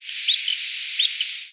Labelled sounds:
Straight-billed Earthcreeper (Ochetorhynchus ruficaudus)
- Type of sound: alarm call, begging call, call
- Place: Caracoles de Villavicencio, Las Heras, Mendoza, Argentina
- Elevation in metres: 2200
- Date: 2018-09-17 13:00
- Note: Firstly a mys